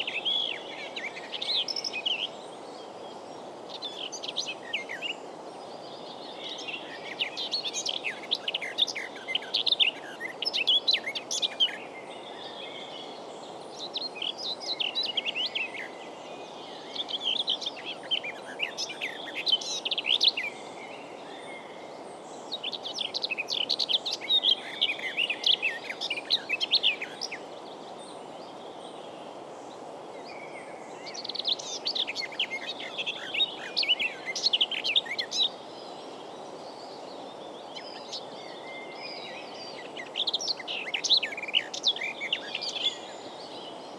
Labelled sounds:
Garden Warbler (Sylvia borin)
- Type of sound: song